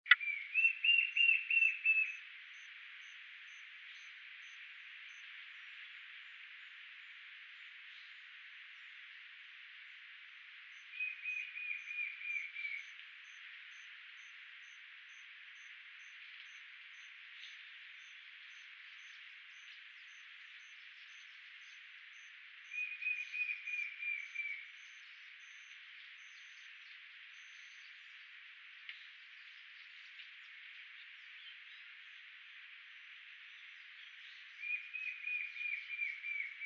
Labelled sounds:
White-shouldered Fire-eye (Pyriglena leucoptera)
- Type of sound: song
- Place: Brasil/RJ/Angra dos Reis/Ilha grande/Trilha mae de agua, Brazil
- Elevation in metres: 238
- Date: 2012-03-14 17:42